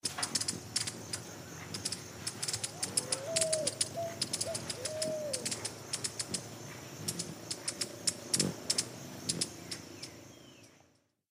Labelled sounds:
Violet-capped Woodnymph (Thalurania glaucopis)
- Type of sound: flight call
- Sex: male
- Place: Reserva Ecológica de Guapi Açu (REGUA), RJ, Brazil
- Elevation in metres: 30
- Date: 2015-10-23 17:00